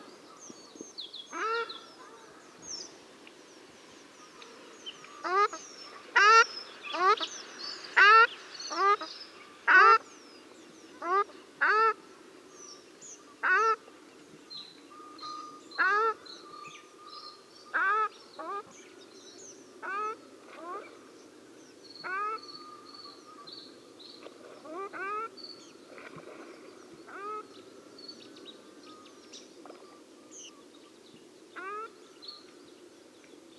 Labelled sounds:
Ruddy Shelduck (Tadorna ferruginea)
- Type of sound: calls in flight
- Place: Aqkoel, Kazakhstan
- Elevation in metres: 185
- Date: 2011-04-16